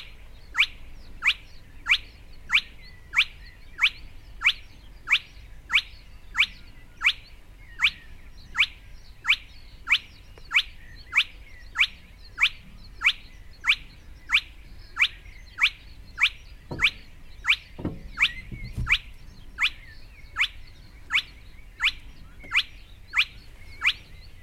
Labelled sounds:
Spotted Crake (Porzana porzana)
- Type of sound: song